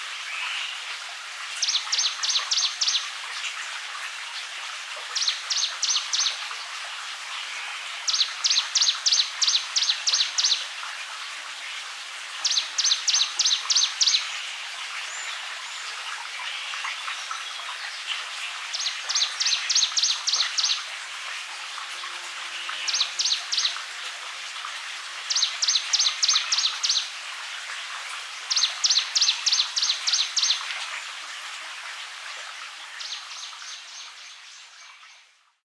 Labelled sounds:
Rufescent Prinia (Prinia rufescens)